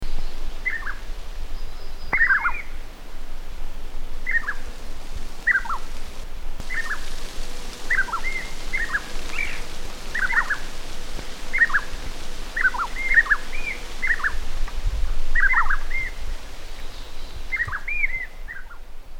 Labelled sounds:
Black-streaked Scimitar Babbler (Erythrogenys gravivox)
- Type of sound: call, song
- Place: Hills west of Shuhe, near Lijiang, Yunnan, China
- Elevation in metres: 2750
- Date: 2012-06-09 10:00